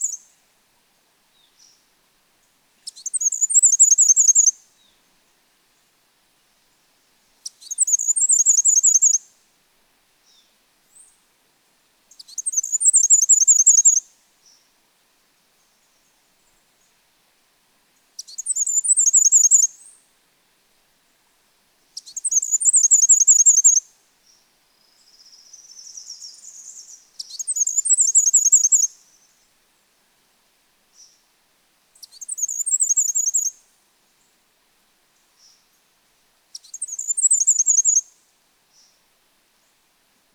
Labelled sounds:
Mountain Wren (Troglodytes solstitialis)
- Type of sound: song